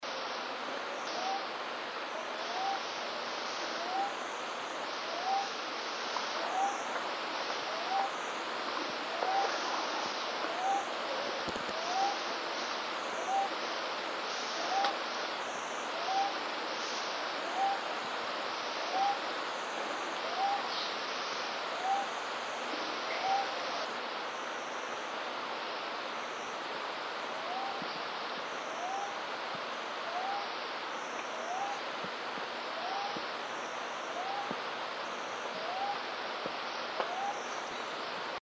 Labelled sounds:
Common Ground Dove (Columbina passerina)
- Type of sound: song
- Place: Rio Curiaú, Macapá, Amapá, Brazil
- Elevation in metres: 15
- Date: 1996-11-18 6:24